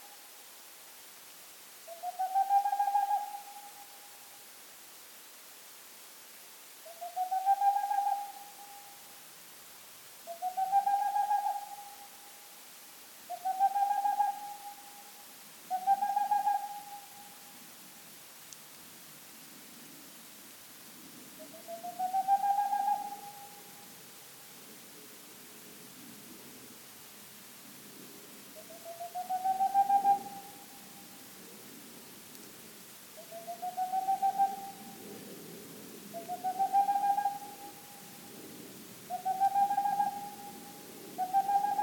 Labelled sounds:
Boreal Owl (Aegolius funereus)
- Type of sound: song